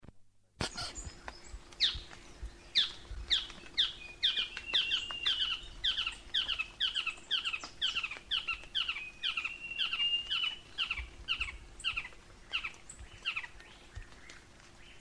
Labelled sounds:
Ash-colored Tapaculo (Myornis senilis)
- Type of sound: call, song
- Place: Reserva Tapichalaca, Valladolid, Zamora-Chinchipe, Ecuador
- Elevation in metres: 2500
- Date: 2005-12-21 08:00